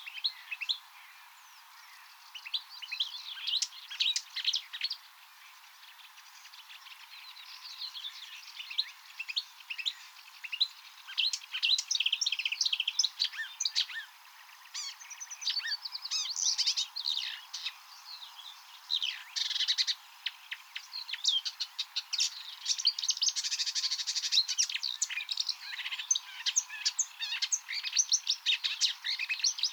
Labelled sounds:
Marsh Warbler (Acrocephalus palustris)
- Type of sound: song